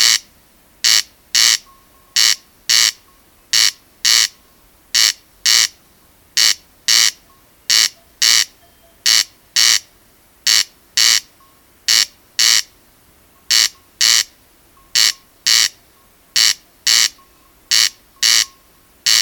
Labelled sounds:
Corn Crake (Crex crex)
- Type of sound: song